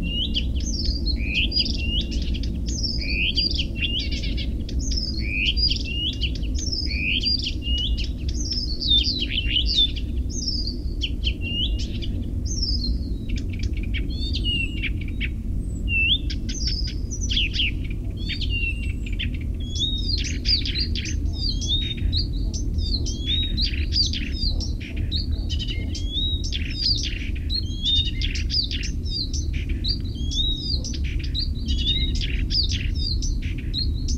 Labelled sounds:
Blyth's Reed Warbler (Acrocephalus dumetorum)